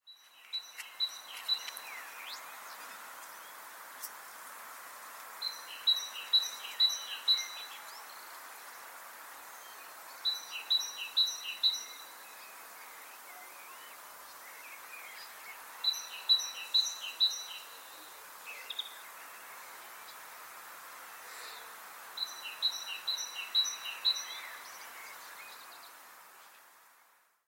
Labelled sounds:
Great Tit (Parus major)
- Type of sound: song
- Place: Langgewann, Heidelberg, Baden-Württemberg, DE, Germany
- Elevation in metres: 110
- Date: 2021-03-31 18:54